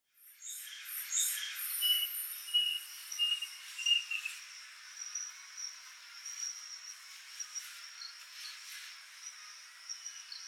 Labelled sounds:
Plaintive Cuckoo (Cacomantis merulinus)
- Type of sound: song
- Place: Tianzhu Mountain Forest Park, Xiamen, Fujian, China
- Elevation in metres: 60
- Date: 2020-07-31 12:00